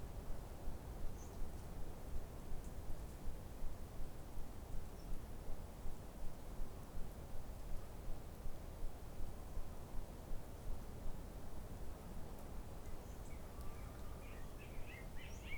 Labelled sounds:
Chatham Snipe (Coenocorypha pusilla)